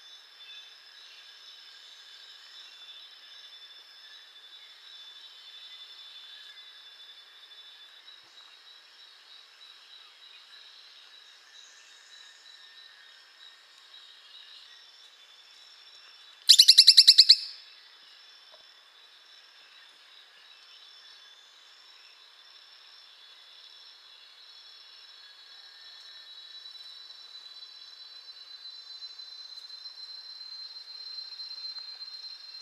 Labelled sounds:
Tschudi's Woodcreeper (Xiphorhynchus chunchotambo)
- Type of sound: call